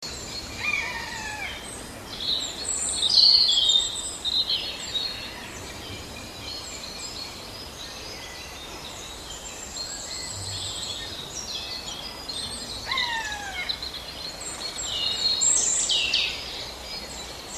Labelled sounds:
Common Buzzard (Buteo buteo)
- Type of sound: call
- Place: Königstuhl Heidelberg, Germany
- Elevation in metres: 560
- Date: 2018-05-11 07:00
- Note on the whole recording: call, call, call